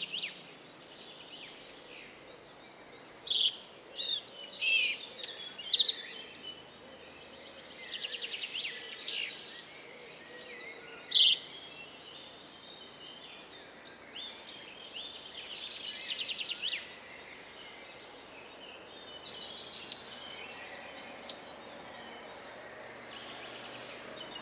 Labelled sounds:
Collared Flycatcher (Ficedula albicollis)
- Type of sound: song